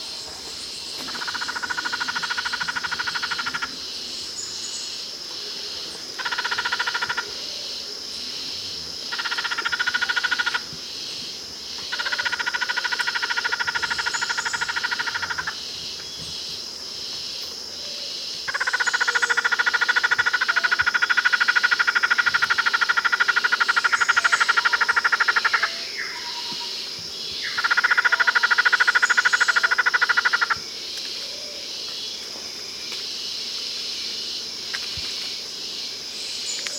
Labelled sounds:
Dusky Spinetail (Synallaxis moesta)
- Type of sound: song
- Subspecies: brunneicaudalis
- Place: Waqanki Lodge, Peru
- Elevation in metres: 1000
- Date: 2022-11-12 08:30